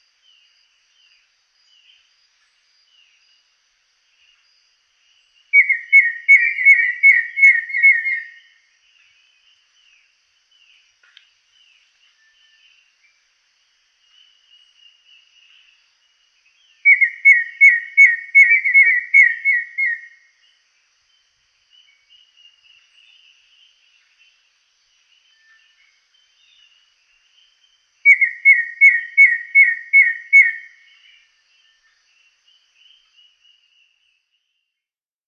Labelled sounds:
Goeldi's Antbird (Percnostola goeldii)
- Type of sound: song